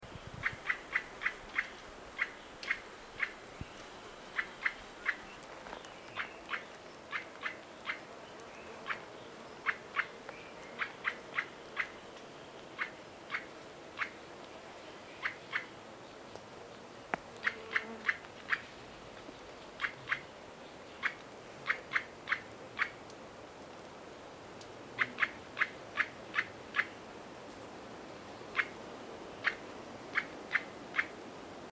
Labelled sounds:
Grey-backed Camaroptera (Camaroptera brevicaudata)
- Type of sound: call
- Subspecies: griseigula
- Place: Gwassi Hills, Kenya
- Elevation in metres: 1900
- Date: 2014-11-05 12:00